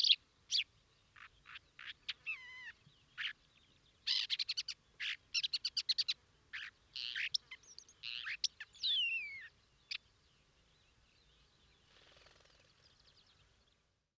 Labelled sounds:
Woodchat Shrike (Lanius senator)
- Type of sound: song